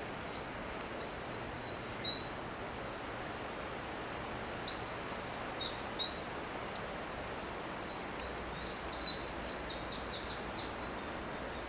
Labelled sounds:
Greenish Warbler (Phylloscopus trochiloides)
- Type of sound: song